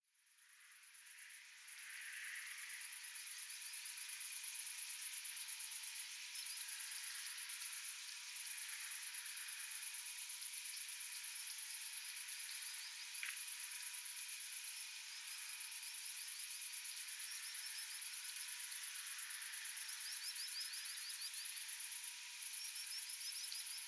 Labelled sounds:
Common Sandpiper (Actitis hypoleucos)
- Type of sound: nocturnal flight call
- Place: Cassen, Landes, Nouvelle-Aquitaine, France
- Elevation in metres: 50
- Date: 2020-08-03 23:41
- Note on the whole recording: high pass filter (1200 Hz, 12 db), fade in fade out, amplification +15 db